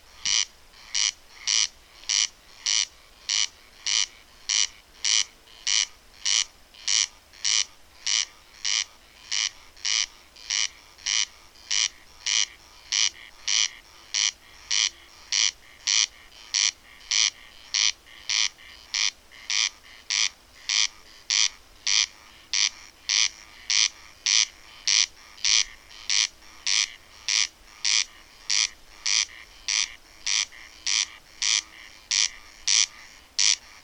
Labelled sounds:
Corn Crake (Crex crex)
- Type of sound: song